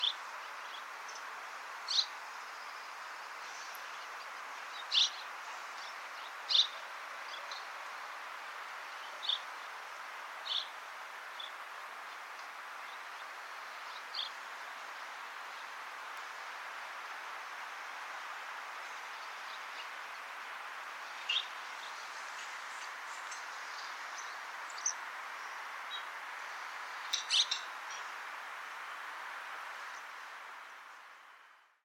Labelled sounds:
Red-rumped Swallow (Cecropis daurica)
- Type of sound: flight call
- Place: Traseiras do Centro de Saúde de Infias, São Vicente, Braga, Portugal
- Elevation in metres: 180
- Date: 2023-09-20 9:28